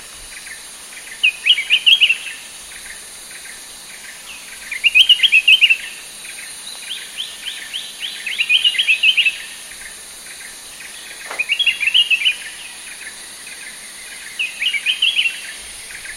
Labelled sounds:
Spectacled Bulbul (Ixodia erythropthalmos)
- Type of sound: song
- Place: Borneo Rainforest Lodge, Danum Valley, Sabah, Borneo, Malaysia
- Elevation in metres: 170
- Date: 2015-09-01 15:30